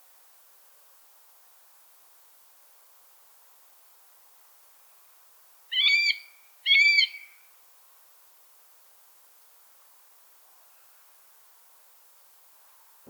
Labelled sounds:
Little Grebe (Tachybaptus ruficollis)
- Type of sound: flight call, nocturnal flight call
- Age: adult
- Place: Ida Gerhard, Netherlands
- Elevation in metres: 10
- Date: 2022-05-09 23:17
- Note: weeeh-call